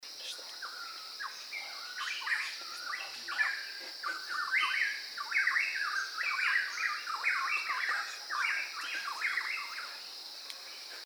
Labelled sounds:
Northern Variable Pitohui (Pitohui kirhocephalus)
- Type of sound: call
- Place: Tanah Rubu, Manokwari Regency, West Papua, Indonesia
- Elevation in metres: 1700
- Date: 2018-11-26 08:25